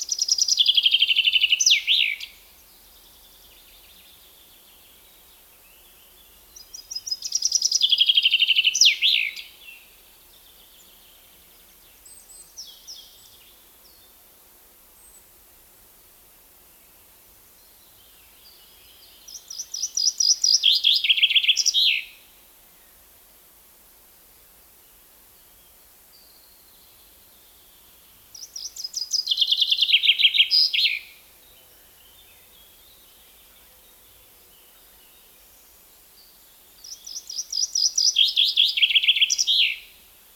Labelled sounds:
Common Chaffinch (Fringilla coelebs)
- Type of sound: song